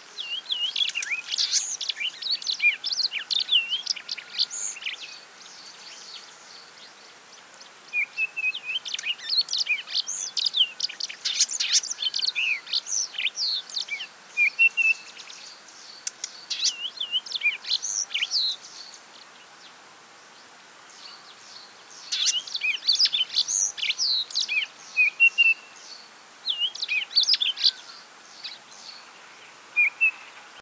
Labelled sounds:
Brimstone Canary (Crithagra sulphurata)
- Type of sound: song